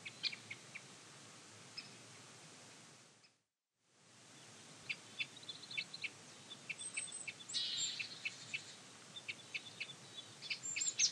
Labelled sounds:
Parrot Crossbill (Loxia pytyopsittacus)